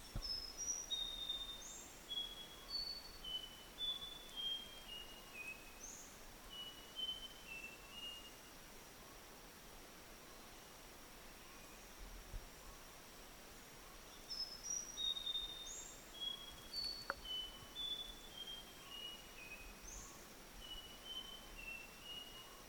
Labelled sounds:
Northern Nightingale-Wren (Microcerculus philomela)
- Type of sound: song
- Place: TCU Research Station, Costa Rica
- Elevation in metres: 650
- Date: 2011-03-18 07:30